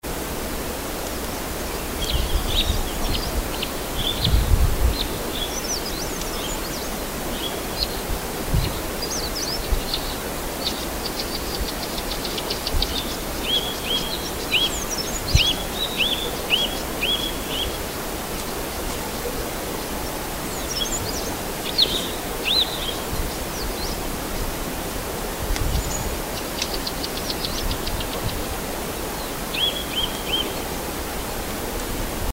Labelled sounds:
White-tailed Nuthatch (Sitta himalayensis)
- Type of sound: call
- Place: Cheer Pheasant overlook, Pangot, Uttarakhand, India
- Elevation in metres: 2200
- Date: 2011-03-03